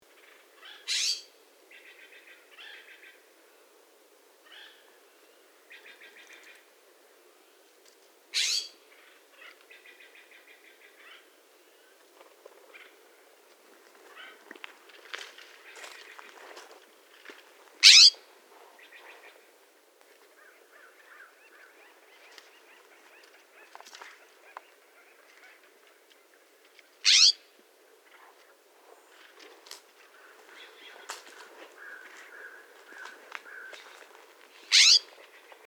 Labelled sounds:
California Scrub Jay (Aphelocoma californica)
- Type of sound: call
- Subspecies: californica
- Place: Chew's Ridge, Monterey Co., California, United States
- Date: 2009-01-12 08:00